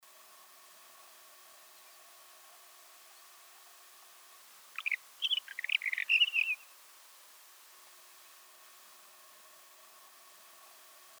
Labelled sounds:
Red-rumped Wheatear (Oenanthe moesta)
- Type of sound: song
- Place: N10 to Izoumgane, Tinghir Province, Drâa-Tafilalet, Morocco
- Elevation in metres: 1600
- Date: 2022-12-06 10:19